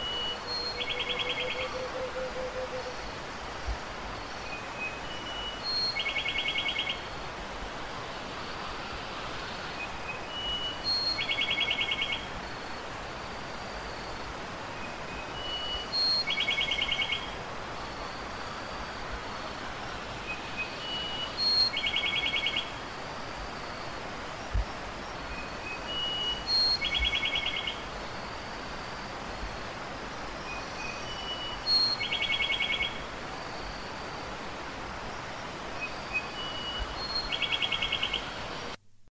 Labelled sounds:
Chestnut-breasted Wren (Cyphorhinus thoracicus)
- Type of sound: song